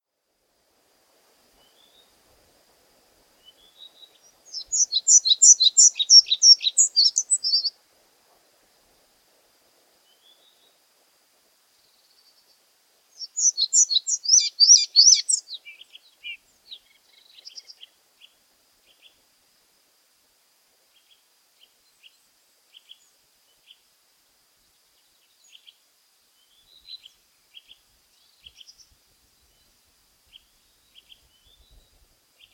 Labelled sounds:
Semicollared Flycatcher (Ficedula semitorquata)
- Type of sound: song
- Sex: male
- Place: Chernyovi Bachiyi, Koprivshtitsa, Sofia Province, Bulgaria
- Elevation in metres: 1200
- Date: 2017-05-14 10:50